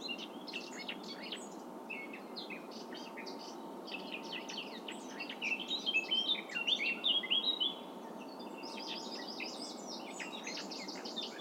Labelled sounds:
Eurasian Blackcap (Sylvia atricapilla)
- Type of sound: song